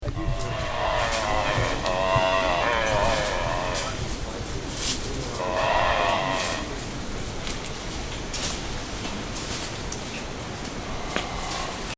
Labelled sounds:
Abbott's Booby (Papasula abbotti)
- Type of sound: call
- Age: adult
- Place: Christmas Island National Park, Australia
- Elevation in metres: 240
- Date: 2015-08-31 10:30
- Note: Recorded during 2015 Bird ' n' Nature Week exercise studying Abbot's Booby with Janos Hennicke. Recorded with Zoom H2N in .wav format; normalized and converted to mp3